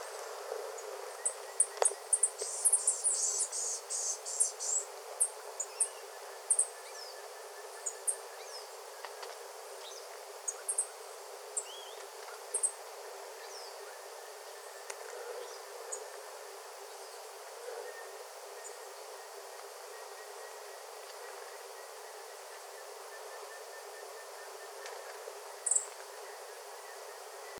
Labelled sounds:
Spectacled Whitestart (Myioborus melanocephalus)
- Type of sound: call, song
- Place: Reserva Yanacocha, Volcan Pichincha, Pichincha, Ecuador
- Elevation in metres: 3500
- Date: 2014-07-02 08:00